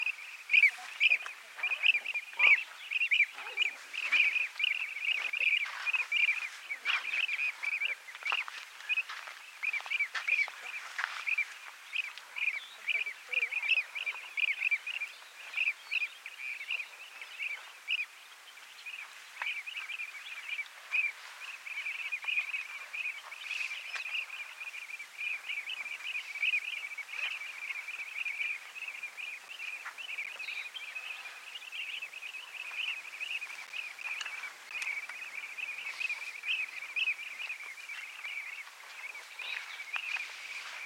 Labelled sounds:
Blue-cheeked Bee-eater (Merops persicus)
- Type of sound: call
- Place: Kataba1 (near Diannah), Bignona, Région de Ziguinchor, Senegal
- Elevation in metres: 10
- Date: 2023-02-06 09:30